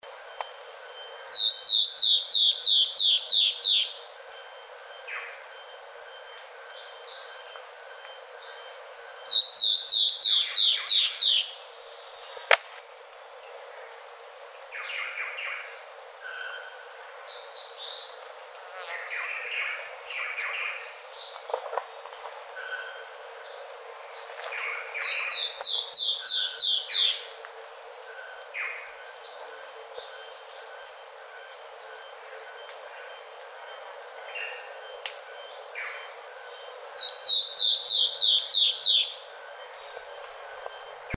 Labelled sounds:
Star-throated Antwren (Rhopias gularis)
- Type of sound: song
- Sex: male
- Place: Folha Seca, Ubatuba, São Paulo, Brazil
- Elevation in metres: 120
- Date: 2012-01-06 09:30